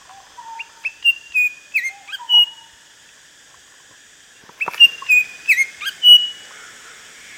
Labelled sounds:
White-browed Fantail (Rhipidura aureola)
- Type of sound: song
- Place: Sabsadao Station, Thablan National Park, Thailand
- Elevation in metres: 300
- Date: 2022-03-08 13:00